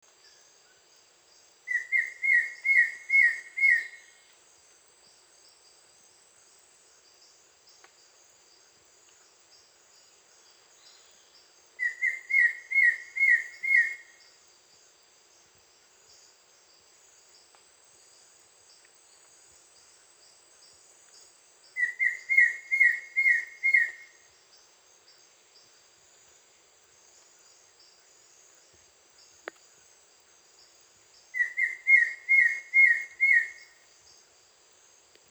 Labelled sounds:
White-shouldered Antbird (Percnostola melanoceps)
- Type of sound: song
- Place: Parque Nacional da Serra do Divisor, State of Acre, Brazil
- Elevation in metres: 340
- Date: 2021-11-05 09:00